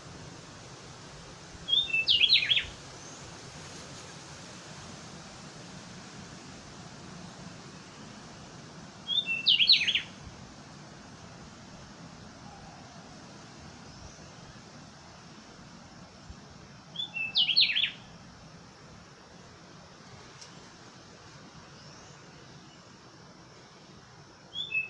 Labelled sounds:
Rufous-breasted Wren (Pheugopedius rutilus)
- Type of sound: song